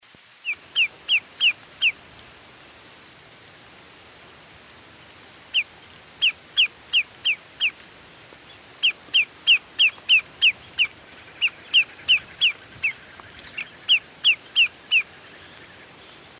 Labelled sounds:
Lesser Yellowlegs (Tringa flavipes)
- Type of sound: call
- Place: Massambaba Ecological Reserve, Brazil
- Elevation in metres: 0
- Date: 1998-10-31 07:40
- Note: Beside lagoon between road and sea